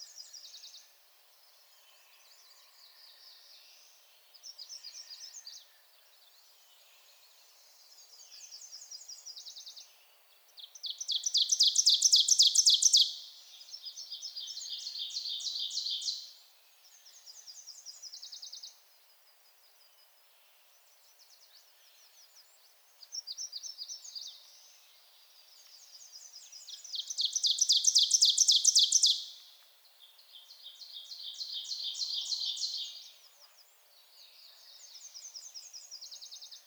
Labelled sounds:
Ovenbird (Seiurus aurocapilla)
- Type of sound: song